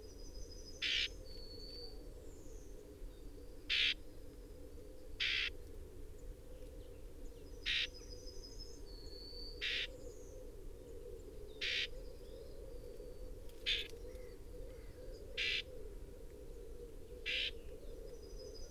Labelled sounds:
Common Whitethroat (Curruca communis)
- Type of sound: call